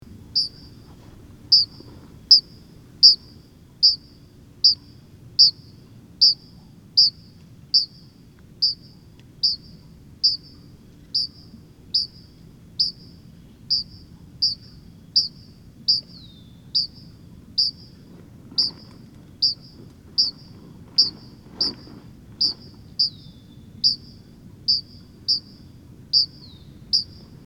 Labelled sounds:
Canyon Wren (Catherpes mexicanus)
- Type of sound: call
- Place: Pinnacles National Park, San Benito County, California, United States
- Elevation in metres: 500
- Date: 2014-11-27 08:00
- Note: Seemingly foraging the entire time, one of pair of birds in the area of the reservoir, the other not close by during this recording. Each note accompanied with a full-body bob